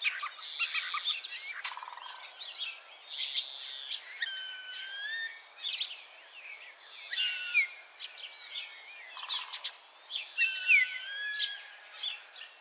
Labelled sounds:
Common Starling (Sturnus vulgaris)